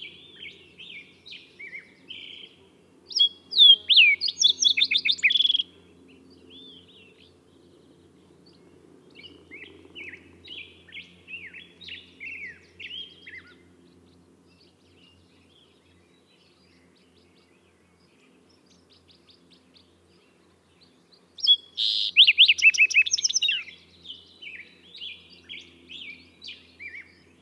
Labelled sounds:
Thick-billed Fox Sparrow (Passerella megarhyncha)
- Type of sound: song